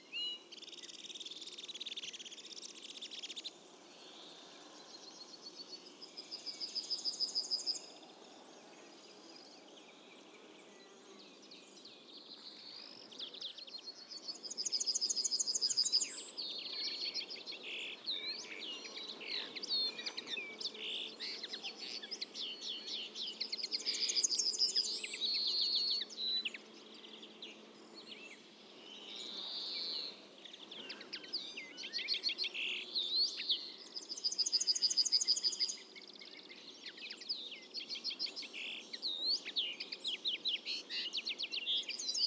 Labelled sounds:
Common Linnet (Linaria cannabina)
- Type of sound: song